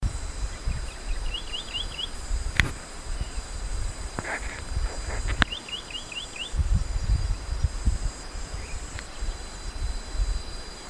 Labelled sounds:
African Yellow Warbler (Iduna natalensis)
- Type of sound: song
- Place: Royal Natal NP, Bergville, KwaZulu-Natal, South Africa
- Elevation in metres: 1400
- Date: 2012-11-21 17:00